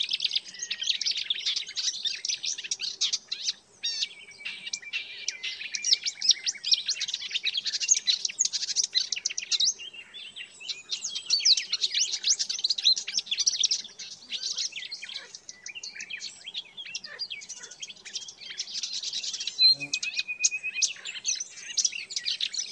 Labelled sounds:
Marsh Warbler (Acrocephalus palustris)